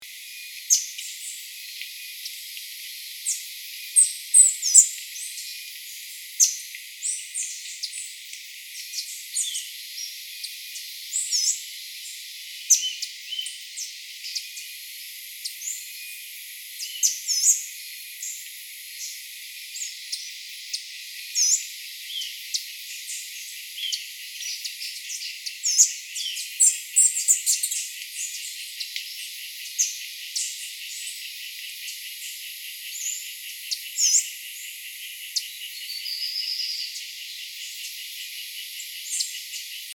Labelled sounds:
Yellow-green Tanager (Bangsia flavovirens)
- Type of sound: call
- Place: Trail to the Rio Mira 4 km. west of Alto Tambo, Esmeraldas, Ecuador
- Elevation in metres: 500
- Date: 2008-01-20 10:00